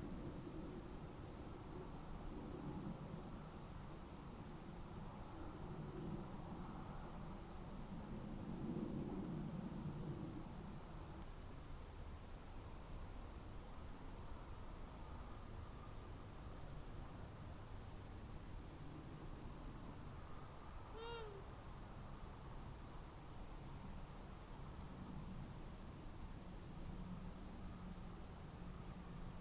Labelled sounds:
Long-eared Owl (Asio otus)
- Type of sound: song